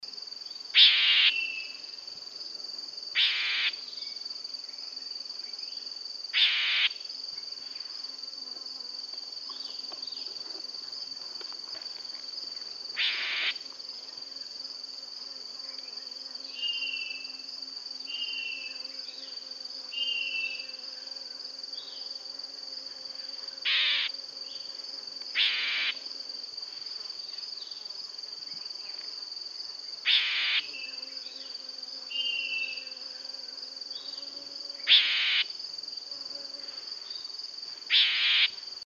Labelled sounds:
Souza's Shrike (Lanius souzae)
- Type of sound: call
- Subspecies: tacitus
- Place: Kasanka National Park, Northern Province, Zambia
- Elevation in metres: 1200
- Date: 2021-12-17